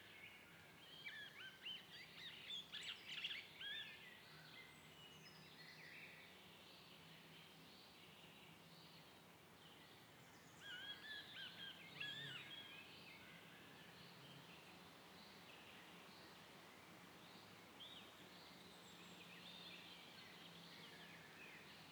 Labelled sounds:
Common Blackbird (Turdus merula)